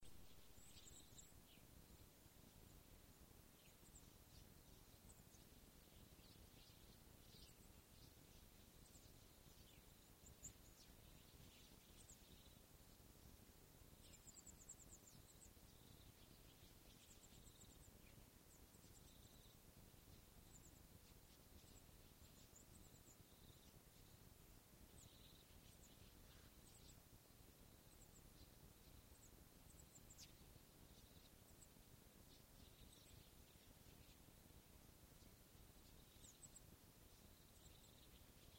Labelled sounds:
Ethiopian Siskin (Serinus nigriceps)
- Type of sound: call, song
- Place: Lake Chelekleka, Ethiopia
- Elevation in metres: 1900
- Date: 2013-08-06 18:00